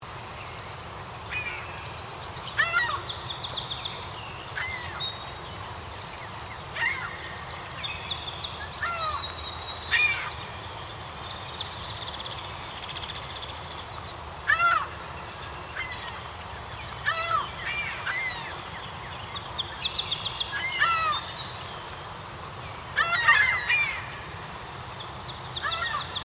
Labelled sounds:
Ring-billed Gull (Larus delawarensis)
- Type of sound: call, flight call
- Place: Tama (near Burlington), Des Moines, Iowa, United States
- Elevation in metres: 220
- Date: 2022-03-17 10:30
- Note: Flying over about 100m away, small flock